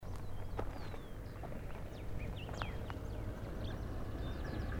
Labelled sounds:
Diuca Finch (Diuca diuca)
- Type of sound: song
- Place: Rio Seco, Yavi, Jujuy, Argentina
- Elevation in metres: 3500
- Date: 2012-02-14 13:00